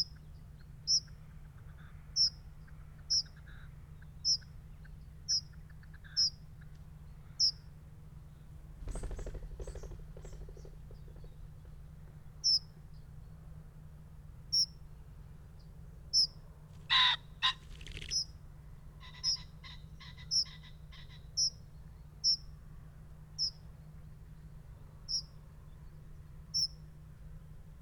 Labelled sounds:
Dunnock (Prunella modularis)